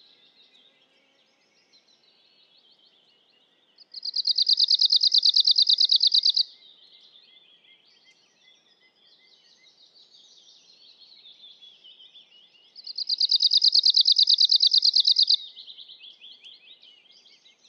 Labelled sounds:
Arctic Warbler (Phylloscopus borealis)
- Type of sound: song